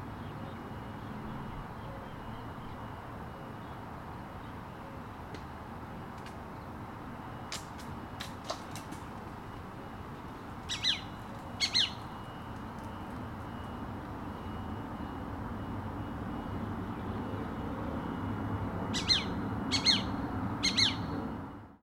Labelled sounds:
Shikra (Accipiter badius)
- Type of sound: call